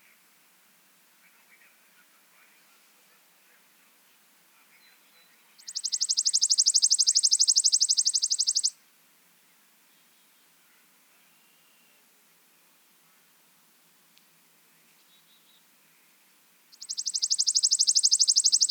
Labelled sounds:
Chipping Sparrow (Spizella passerina)
- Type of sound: song